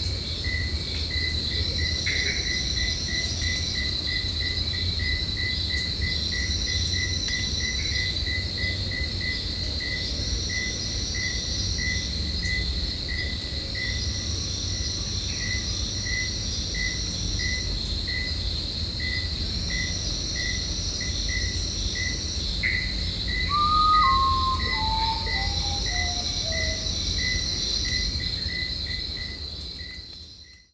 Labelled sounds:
Common Potoo (Nyctibius griseus)
- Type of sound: song